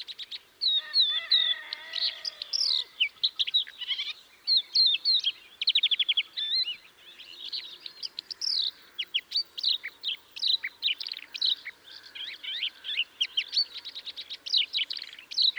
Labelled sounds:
Crested Lark (Galerida cristata)
- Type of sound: song